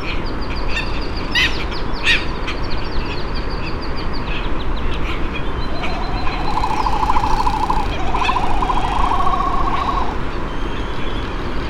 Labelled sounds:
Great Frigatebird (Fregata minor)